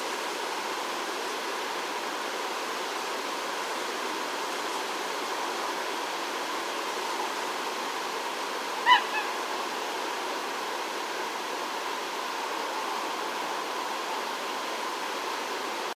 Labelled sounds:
Eurasian Coot (Fulica atra)
- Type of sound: nocturnal flight call